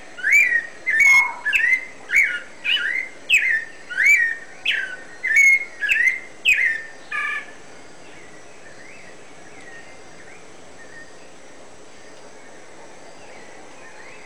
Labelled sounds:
Spectacled Thrush (Turdus nudigenis)
- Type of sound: song